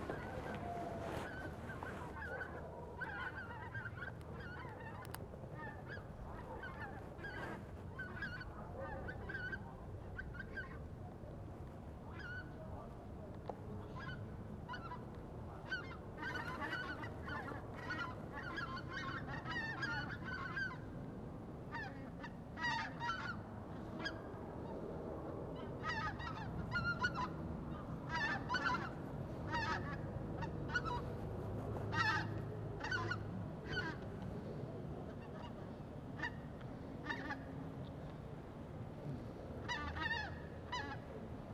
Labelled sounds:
Greater White-fronted Goose (Anser albifrons)
- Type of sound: flight call
- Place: Veselyanka, Zaporiz'kyi district, Zaporizhia Oblast, Ukraine
- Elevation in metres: 40
- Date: 2023-11-06 18:00